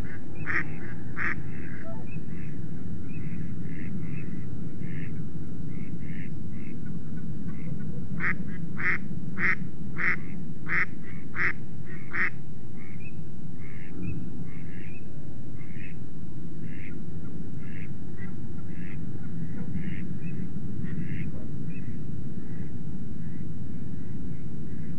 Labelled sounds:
Mallard (Anas platyrhynchos)
- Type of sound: call